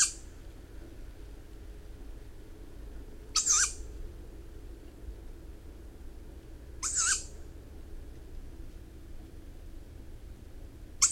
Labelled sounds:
Tawny Owl (Strix aluco)
- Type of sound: begging call